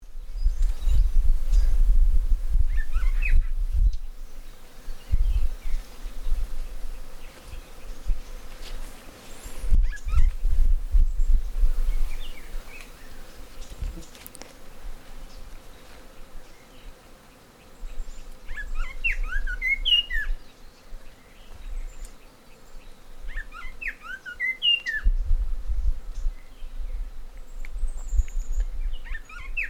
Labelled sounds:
African Hill Babbler (Sylvia abyssinica)
- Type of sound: song
- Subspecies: claudei
- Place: Pico Biao, Equatorial Guinea
- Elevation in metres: 1900
- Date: 2016-01-30 08:30